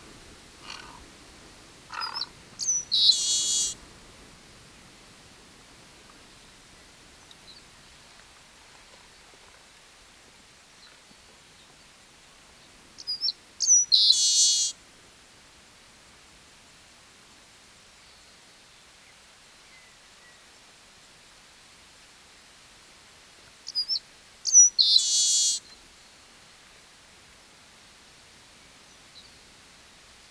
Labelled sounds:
Red-breasted Blackbird (Leistes militaris)
- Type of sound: song